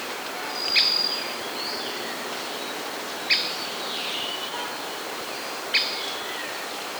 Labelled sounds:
Grey-capped Pygmy Woodpecker (Yungipicus canicapillus)
- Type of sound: call
- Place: Taiwan, Nantou County, Taiwan Province
- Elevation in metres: 1100
- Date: 1984-07-15 06:30
- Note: Two birds 10m up in old broadleaf forest on steep slope